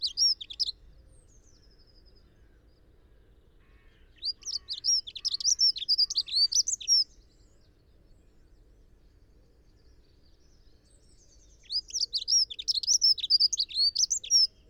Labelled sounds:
Dunnock (Prunella modularis)
- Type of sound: song
- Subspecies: occidentalis
- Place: Ryedale District (near Helperthorpe), North Yorkshire, England, United Kingdom
- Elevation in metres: 80
- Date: 2018-03-22 04:43